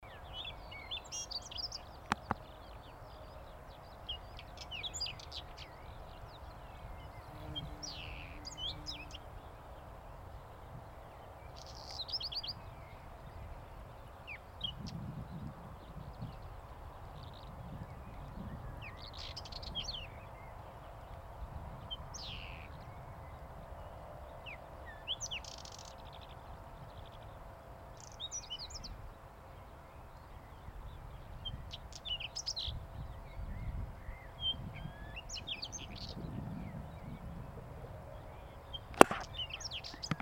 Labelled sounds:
Whinchat (Saxicola rubetra)
- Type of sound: imitation, song
- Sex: male
- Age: adult
- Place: Vorpommern-Greifswald (near Neuenkirchen), Mecklenburg-Vorpommern, Germany
- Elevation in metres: 0
- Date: 2023-04-24 15:30
- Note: Imitating the song of a Black Redstart